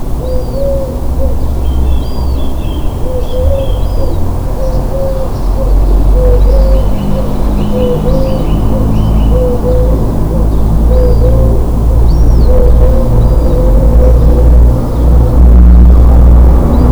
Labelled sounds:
Eurasian Collared Dove (Streptopelia decaocto)
- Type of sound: song
- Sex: male
- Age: adult
- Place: Great Britain (near Highbridge), Somerset, England, United Kingdom
- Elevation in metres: 10
- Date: 2023-06-13 05:15